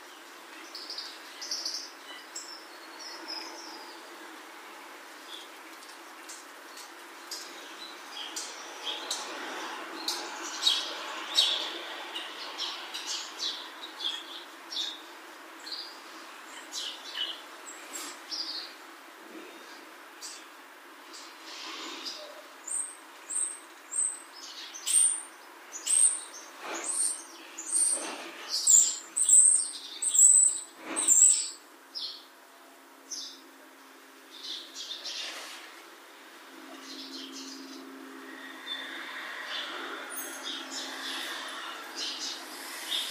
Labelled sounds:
Common Starling (Sturnus vulgaris)